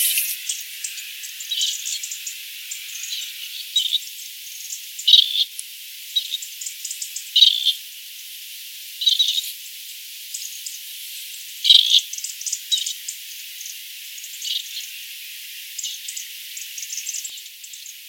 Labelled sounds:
Grey Partridge (Perdix perdix)
- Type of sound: call, song
- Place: Shackleford, Surrey, England, United Kingdom
- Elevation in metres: 80
- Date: 2020-11-09 07:00